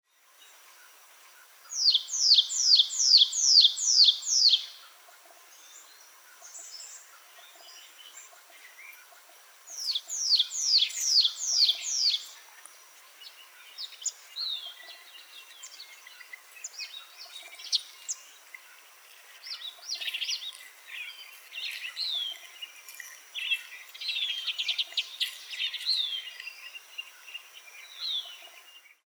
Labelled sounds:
Golden-breasted Bunting (Emberiza flaviventris)
- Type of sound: call, song
- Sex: male
- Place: Buhoma, Bwindi Impenetrable Forest, Uganda
- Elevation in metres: 1500
- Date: 2015-03-01 14:55
- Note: Habitat: garden, secondary evergreen forest